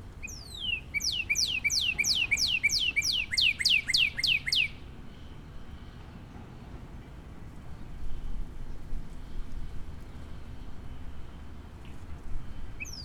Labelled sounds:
Northern Cardinal (Cardinalis cardinalis)
- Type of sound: song